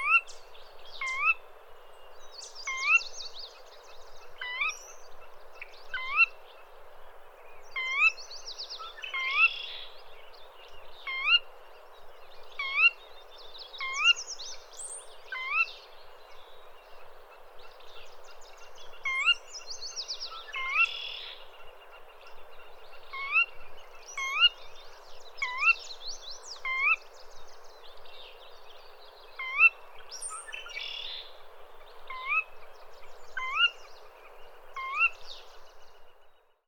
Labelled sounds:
Sora (Porzana carolina)
- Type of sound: call